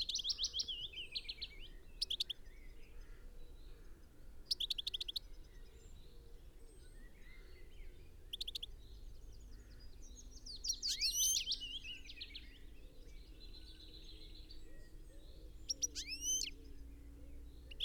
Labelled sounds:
European Goldfinch (Carduelis carduelis)